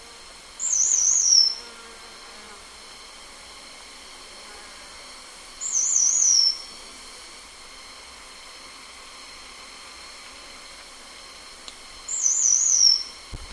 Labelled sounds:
Sulawesi Bush Warbler (Locustella castanea)
- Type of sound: song
- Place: Lore Lindu National Park, Sulawesi, Indonesia
- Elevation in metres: 1900
- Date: 2014-09-08 10:30